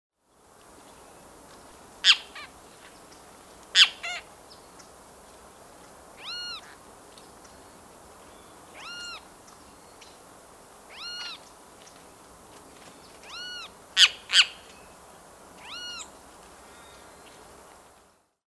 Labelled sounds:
Great Kiskadee (Pitangus sulphuratus)
- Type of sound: call
- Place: Santa Ana National Wildlife Refuge, Texas, United States
- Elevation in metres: 30
- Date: 2016-12-20 14:31